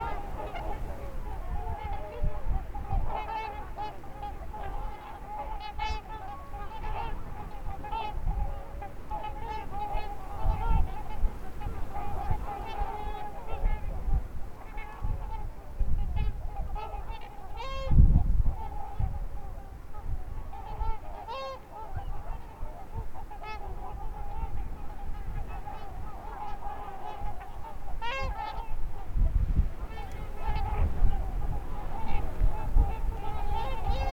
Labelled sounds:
Trumpeter Swan (Cygnus buccinator)
- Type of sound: call
- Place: Swift Dam Area, Pondera County, Montana, United States
- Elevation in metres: 1400
- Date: 2016-11-19 17:32